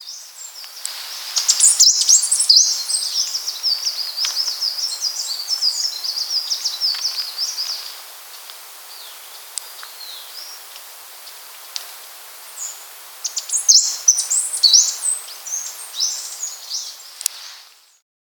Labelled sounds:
Sooty-capped Bush Tanager (Chlorospingus pileatus)
- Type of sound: song
- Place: Quetzal Valley Cabins, San Gerrado, Costa Rica
- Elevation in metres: 2900
- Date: 2013-03-06 08:30